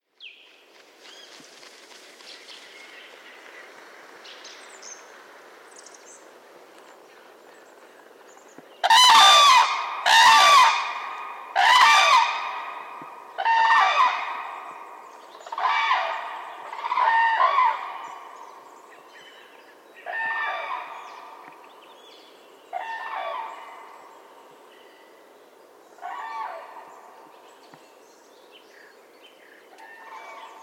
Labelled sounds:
Common Crane (Grus grus)
- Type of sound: flight call
- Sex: female, male
- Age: adult
- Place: Tyresta National Park, Sweden
- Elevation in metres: 70
- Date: 2021-04-04 06:30
- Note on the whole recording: Pair on breeding territory